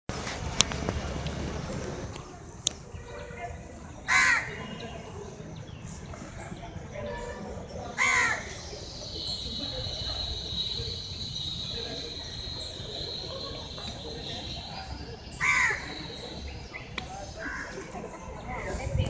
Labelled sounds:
House Crow (Corvus splendens)
- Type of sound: call
- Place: Belgaum, Belgaum, Karnataka, India
- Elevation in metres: 480
- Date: 2014-02-16 13:30